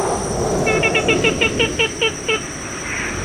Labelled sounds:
Purple Gallinule (Porphyrio martinica)
- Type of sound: call
- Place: Agudos, São Paulo, Brazil
- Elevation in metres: 600
- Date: 2019-01-13 18:30